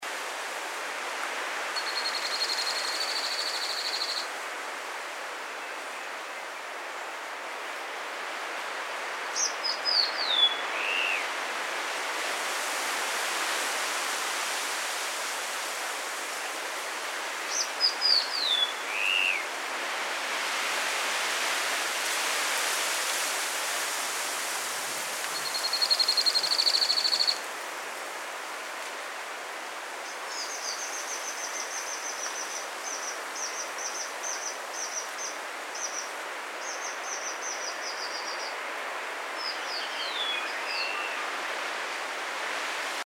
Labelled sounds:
Whitehead (Mohoua albicilla)
- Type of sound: call, song
- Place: Tiritiri Matangi Island, New Zealand
- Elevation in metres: 60
- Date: 2014-11-12 12:30
- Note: Natural vocalizations from an unseen bird in dense 5-6m tall woodland on ridgetop (with strong wind) with extensive vine tangles. The bird(s) moved away after the first two descending songs, called, then sang again